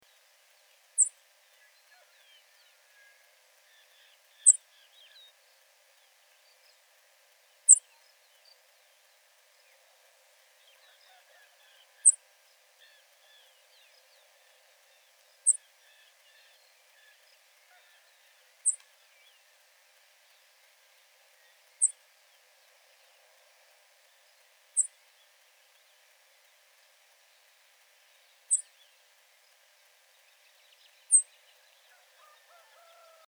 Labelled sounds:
Black-masked Finch (Coryphaspiza melanotis)
- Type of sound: call
- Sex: male
- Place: Serra do Navio. Luminárias, Minas Gerais, Brazil
- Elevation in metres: 1200
- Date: 2013-10-20 07:26